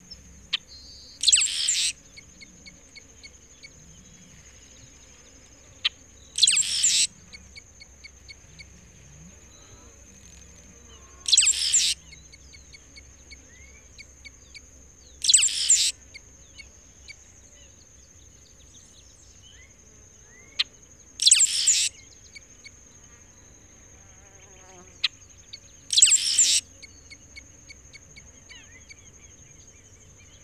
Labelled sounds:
Saffron-cowled Blackbird (Xanthopsar flavus)
- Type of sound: song
- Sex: male
- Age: adult
- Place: Alvear, Corrientes., Argentina
- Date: 2023-11-06 10:28